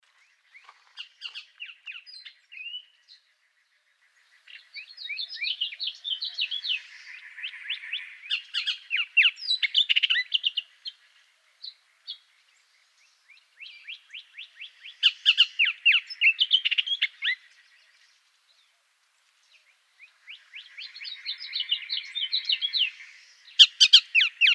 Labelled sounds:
Bullock's Oriole (Icterus bullockii)
- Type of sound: call, song
- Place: Portal, Arizona, United States
- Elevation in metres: 1400
- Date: 2015-04-23 08:08